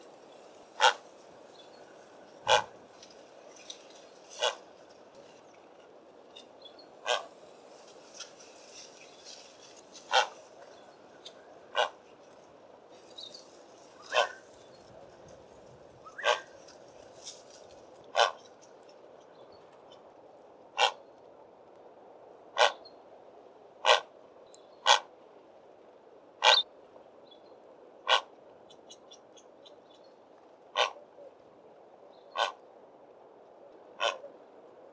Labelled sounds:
Black-headed Heron (Ardea melanocephala)
- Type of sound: call
- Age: adult
- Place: Makana Local Municipality (near Makhanda), Western District, Eastern Cape, South Africa
- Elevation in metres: 420
- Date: 2022-07-01 14:00